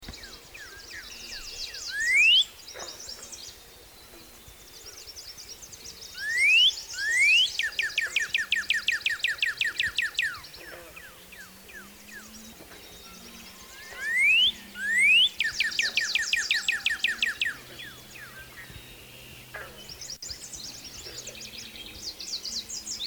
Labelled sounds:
Northern Cardinal (Cardinalis cardinalis)
- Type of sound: song
- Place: Watts Flats WMA, Town of Harmony (near Ashville), Chautauqua County, New York, United States
- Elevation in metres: 440
- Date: 2016-05-30 05:28
- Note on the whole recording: Counter singing. Marsh habitat with Green frogs in the background. No boost, no filtering, some interval shortening